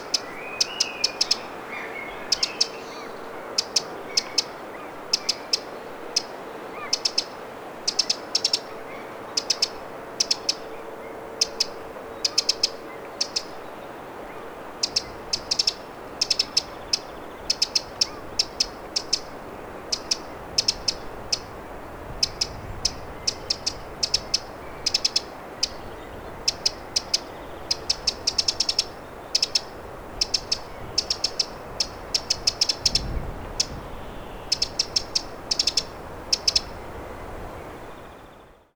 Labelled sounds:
Eurasian Wren (Troglodytes troglodytes)
- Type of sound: alarm call